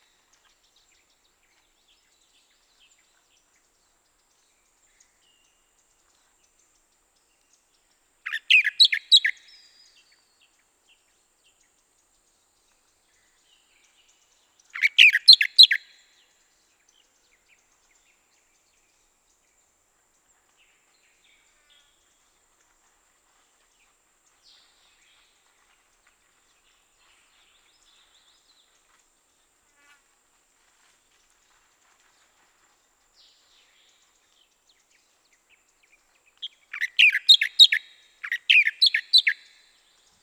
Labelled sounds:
Bahama Mockingbird (Mimus gundlachii)
- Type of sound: song